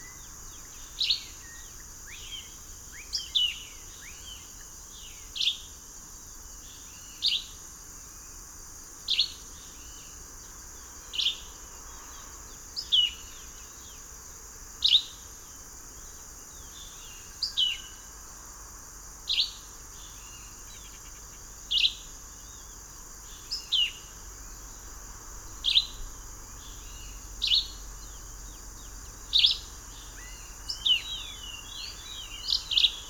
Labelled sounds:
Yellow-green Vireo (Vireo flavoviridis)
- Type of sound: song